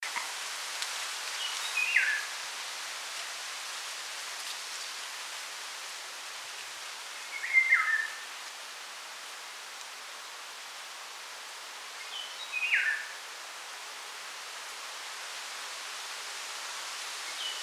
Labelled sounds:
Eurasian Golden Oriole (Oriolus oriolus)
- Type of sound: song
- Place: Pont-Saint-Esprit, Gard, Occitanie, France
- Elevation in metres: 80
- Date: 2017-08-01 14:00